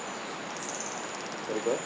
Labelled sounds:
Lovely Cotinga (Cotinga amabilis)
- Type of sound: wing rattle
- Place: The Lodge at Pico Bonito, Honduras
- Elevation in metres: 360
- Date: 2016-12-11 11:00
- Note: Unfiltered version of XC346509